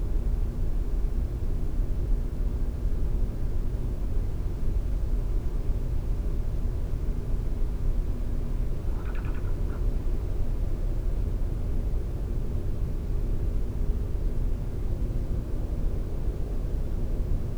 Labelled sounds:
Black-billed Cuckoo (Coccyzus erythropthalmus)
- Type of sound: nocturnal flight call
- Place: Elkins Park, PA, United States
- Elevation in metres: 60
- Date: 2014-05-14 02:30